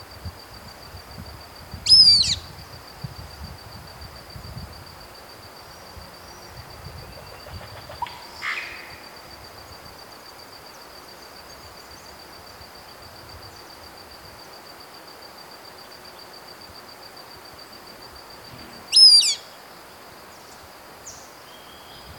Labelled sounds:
White-rumped Hawk (Parabuteo leucorrhous)
- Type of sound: call
- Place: Bosque Shollet, Villa Rica-Oxapampa Road, Pasco, Peru
- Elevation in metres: 2400
- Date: 2014-07-07 11:00